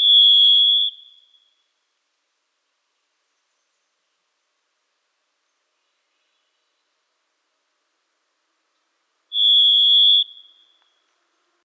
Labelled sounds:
Varied Thrush (Ixoreus naevius)
- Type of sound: song